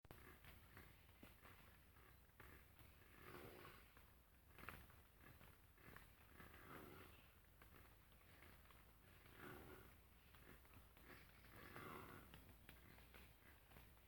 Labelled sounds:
Horned Guan (Oreophasis derbianus)
- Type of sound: alarm call
- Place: Los Tarrales Patulul, Suchitepequez, Guatemala
- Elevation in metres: 2100
- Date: 2016-09-17 7:15
- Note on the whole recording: Family group of 4; two adults, two short-horned juveniles. Presumably alarm calls in response to human presence (4 persons)